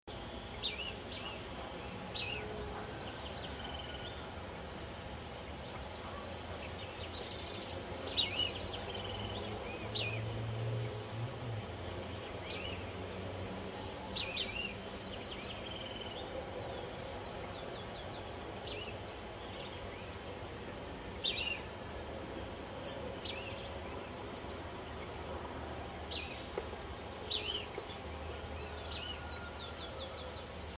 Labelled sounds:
Small-billed Elaenia (Elaenia parvirostris)
- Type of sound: call
- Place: Minas, Uruguay
- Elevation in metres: 00
- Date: 2006-10-13 7:30